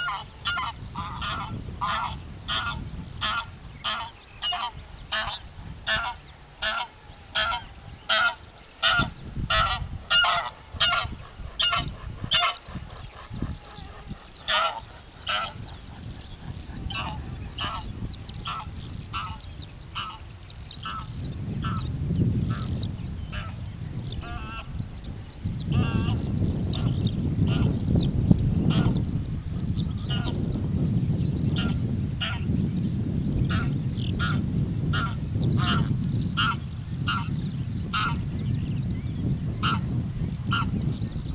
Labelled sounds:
Greylag Goose (Anser anser)
- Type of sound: flight call